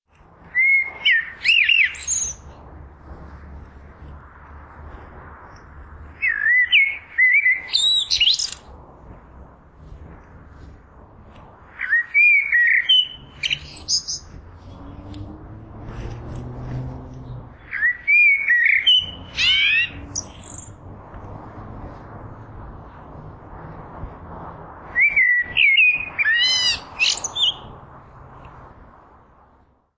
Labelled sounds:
Common Blackbird (Turdus merula)
- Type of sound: song
- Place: Bruce, Australian Capital Territory, Australia
- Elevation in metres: 600
- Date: 2013-10-21 06:00